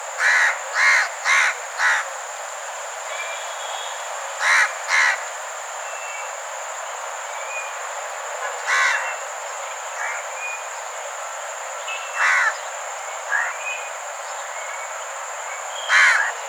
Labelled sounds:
House Crow (Corvus splendens)
- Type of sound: call
- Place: Research Flats on campus, University of Dar es salaam, Tanzania
- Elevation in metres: 100
- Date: 2018-10-27 18:48